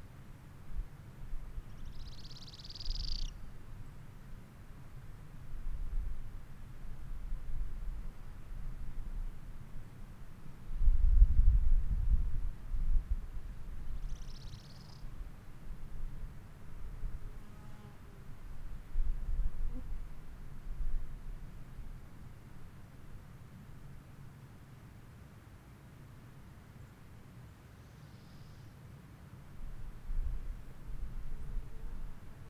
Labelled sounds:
Streak-backed Canastero (Asthenes wyatti)
- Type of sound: call